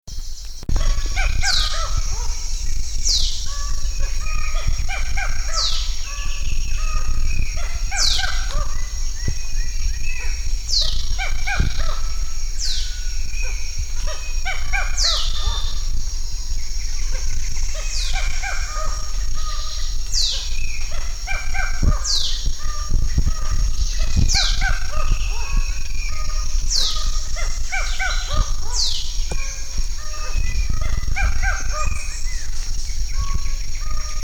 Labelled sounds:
Slaty-backed Forest Falcon (Micrastur mirandollei)
- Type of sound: song
- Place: Explornapo Lodge, Napo River, Loreto, Peru
- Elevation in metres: 200
- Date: 2005-07-21 7:40
- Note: After playback of the Lined Forest-Falcon in the background